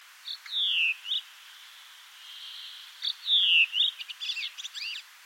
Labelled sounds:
Redwing (Turdus iliacus)
- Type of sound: dialect, song
- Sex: male
- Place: Målselvfossen, Målselv, Troms, Norway
- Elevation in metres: 60
- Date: 2014-05-30 06:00